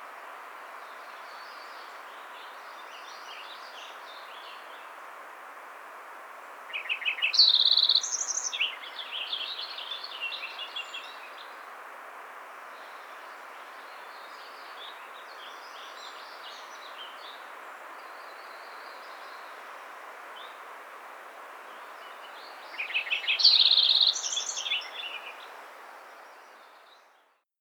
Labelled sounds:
Lincoln's Sparrow (Melospiza lincolnii)
- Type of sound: song